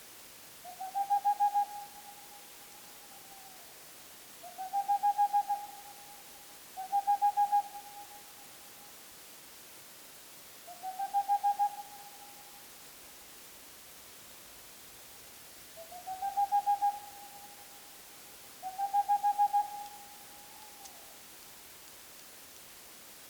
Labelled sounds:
Boreal Owl (Aegolius funereus)
- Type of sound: song